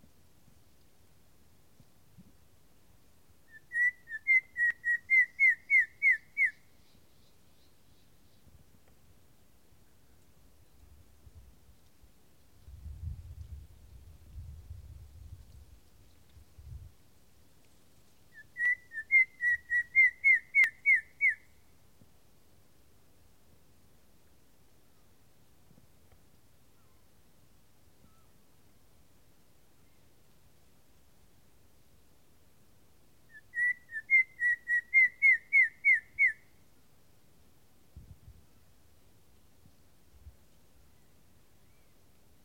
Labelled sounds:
White-browed Antpitta (Hylopezus ochroleucus)
- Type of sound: song